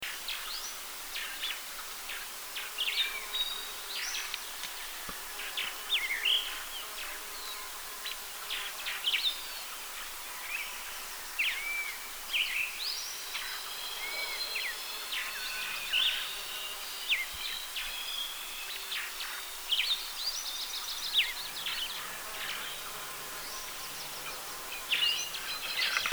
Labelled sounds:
Sinaloa Martin (Progne sinaloae)
- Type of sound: flight call
- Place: Durango Highway KM 211, Sinaloa, Mexico
- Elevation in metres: 2000
- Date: 2015-04-14 06:59